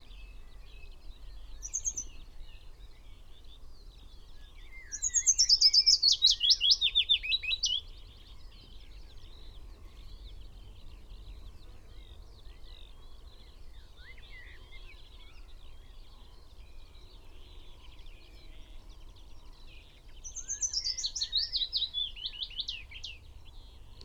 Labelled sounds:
Willow Warbler (Phylloscopus trochilus)
- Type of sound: song
- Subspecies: trochilus
- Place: Ryedale District (near Helperthorpe), North Yorkshire, England, United Kingdom
- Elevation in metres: 90
- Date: 2019-05-25 06:53